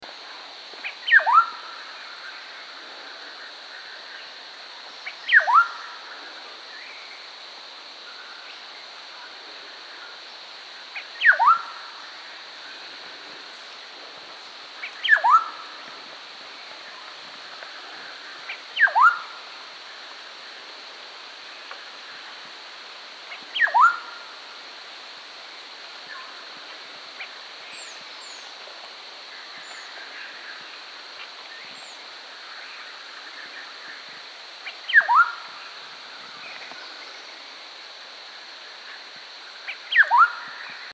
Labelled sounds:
Green-headed Oriole (Oriolus chlorocephalus)
- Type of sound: song
- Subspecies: amani
- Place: Amani Mountain Reserve, Tanga, Tanzania
- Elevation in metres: 1100
- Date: 2017-10-16 10:34
- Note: Same male as XC429889